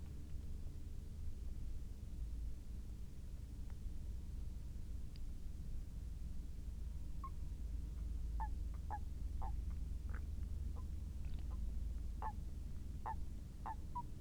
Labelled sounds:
Common Toad (Bufo bufo)
- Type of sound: advertisement call